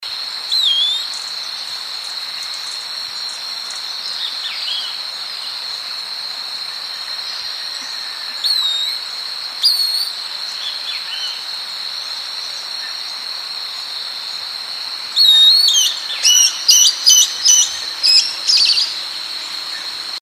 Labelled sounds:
Rusty-margined Flycatcher (Myiozetetes cayanensis)
- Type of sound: call
- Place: Reserva Ecológica de Guapiaçu, RJ, Brazil
- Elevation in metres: 30
- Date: 2008-08-27 07:00